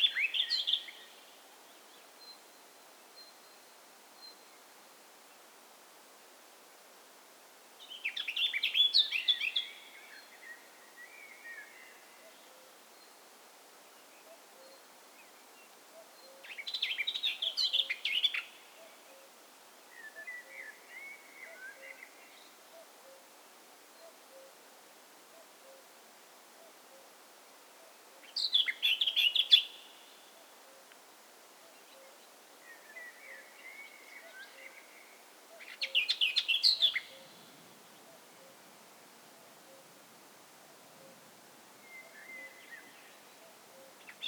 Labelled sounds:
Hume's Whitethroat (Curruca althaea)
- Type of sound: song